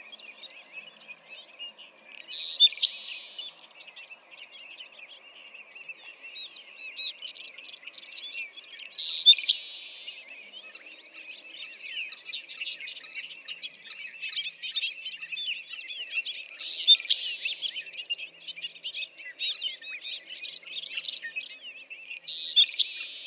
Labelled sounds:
Seaside Sparrow (Ammospiza maritima)
- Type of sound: song